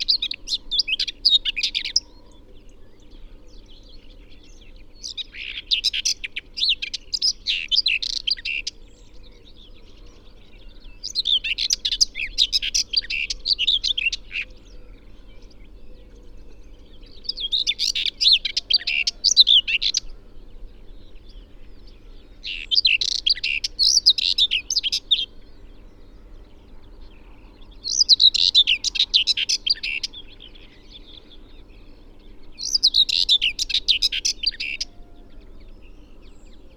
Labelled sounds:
Common Whitethroat (Curruca communis)
- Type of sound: song